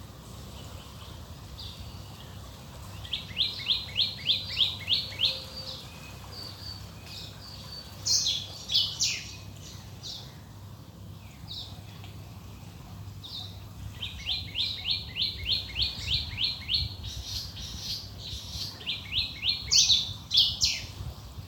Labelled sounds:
Broad-billed Flycatcher (Myiagra ruficollis)
- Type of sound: song